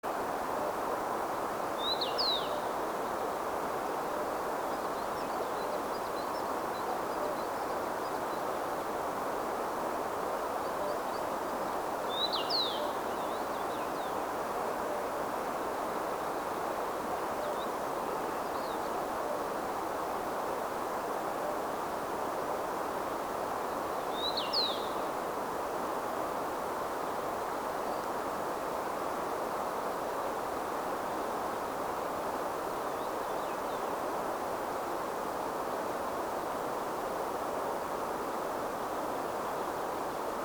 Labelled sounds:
Common Rosefinch (Carpodacus erythrinus)
- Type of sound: song
- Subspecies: grebnitskii
- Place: Momskiy Natsional'nyy Ulus, Sakha Republic, Russian Federation
- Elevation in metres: 420
- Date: 2021-06-16 21:30